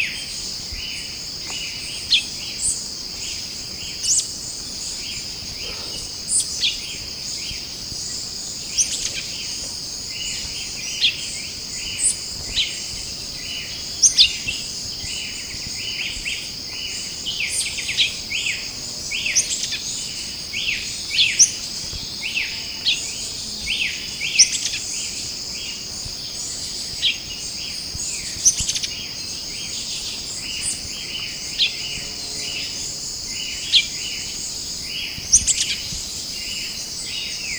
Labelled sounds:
Lemon-rumped Tanager (Ramphocelus icteronotus)